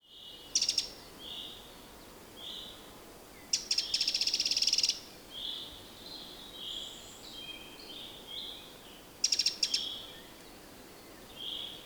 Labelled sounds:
Eurasian Wren (Troglodytes troglodytes)
- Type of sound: alarm call
- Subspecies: troglodytes
- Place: Les Bessons, Lozère, Languedoc-Roussillon Midi-Pyrénées, France
- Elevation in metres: 1200
- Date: 2016-06-05 13:50